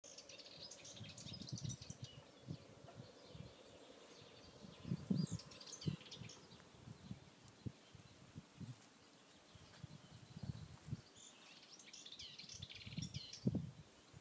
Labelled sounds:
Eastern Subalpine Warbler (Curruca cantillans)
- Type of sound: song
- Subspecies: cantillans
- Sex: male
- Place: Spoleto, Provincia di Perugia, Umbria, Italy
- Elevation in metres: 600
- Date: 2016-06-23 18:00
- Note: Bird singing from a bush